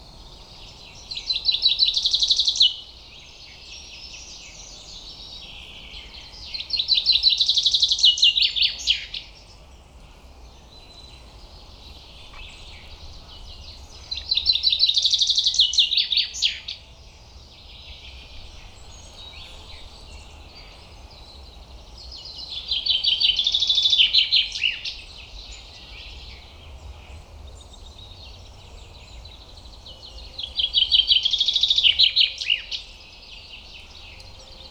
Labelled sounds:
Common Chaffinch (Fringilla coelebs)
- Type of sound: song